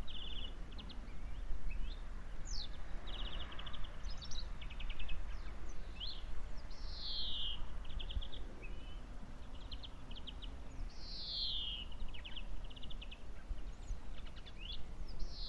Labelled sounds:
European Greenfinch (Chloris chloris)